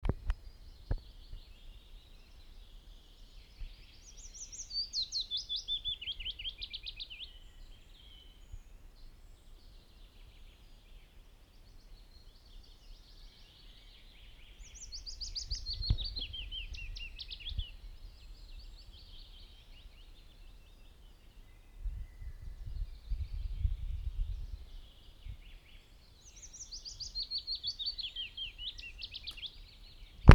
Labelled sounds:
Willow Warbler (Phylloscopus trochilus)
- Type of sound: song
- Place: Gmina Milicz, milicki, Województwo dolnośląskie, Poland
- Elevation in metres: 120
- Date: 2019-06-20 07:30